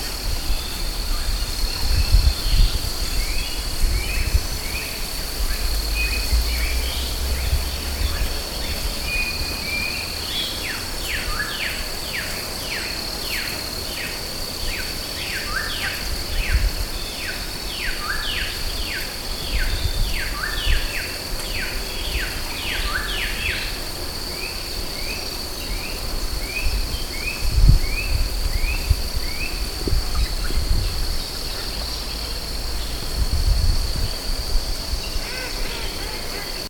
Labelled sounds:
Rusty-breasted Whistler (Pachycephala fulvotincta)